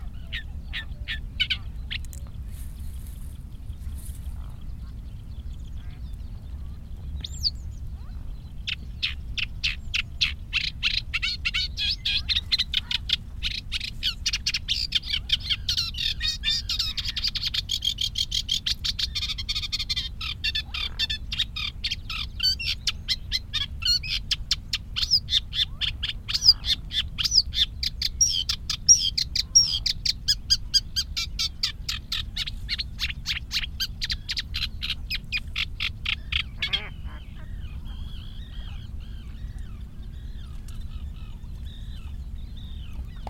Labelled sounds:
Eurasian Reed Warbler (Acrocephalus scirpaceus)
- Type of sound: song
- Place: Jakubovské rybníky, Slovakia
- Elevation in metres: 146
- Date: 2012-06-19 7:26